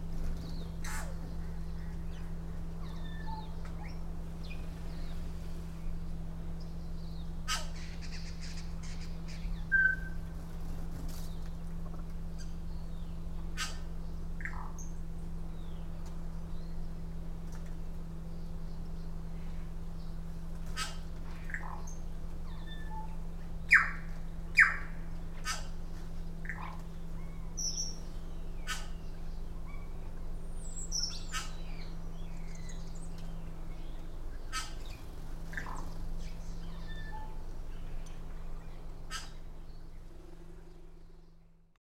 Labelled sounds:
New Zealand Bellbird (Anthornis melanura)
- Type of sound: song